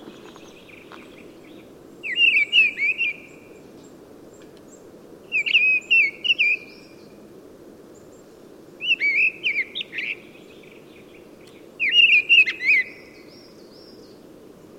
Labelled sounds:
Mistle Thrush (Turdus viscivorus)
- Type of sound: song